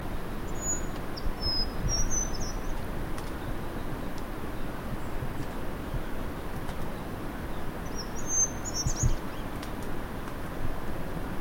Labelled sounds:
Bluish Flowerpiercer (Diglossa caerulescens)
- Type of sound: song
- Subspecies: media
- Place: Reserva Tapichalaca, Sendero Jocotoco (stakeout), Zamora Chinchipe, Ecuador
- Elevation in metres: 2600
- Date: 2020-02-05 09:54